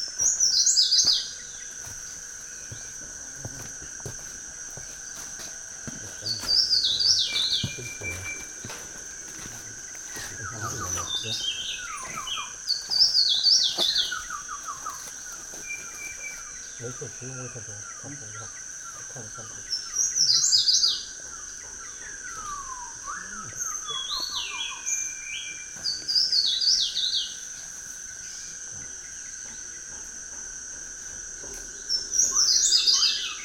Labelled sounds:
Limestone Leaf Warbler (Phylloscopus calciatilis)
- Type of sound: song